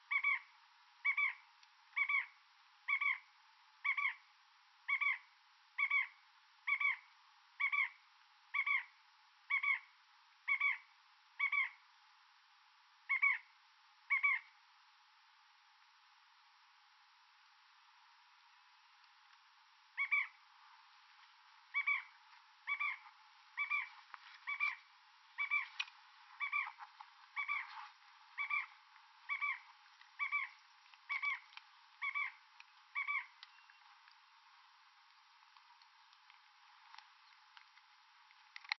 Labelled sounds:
Unicolored Tapaculo (Scytalopus unicolor)
- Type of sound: song